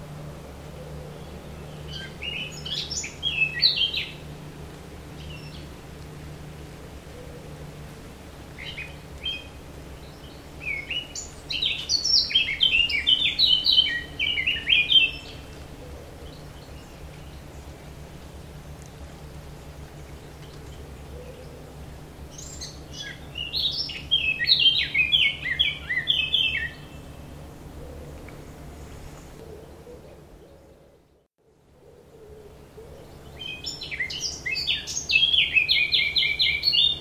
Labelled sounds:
Eurasian Blackcap (Sylvia atricapilla)
- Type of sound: song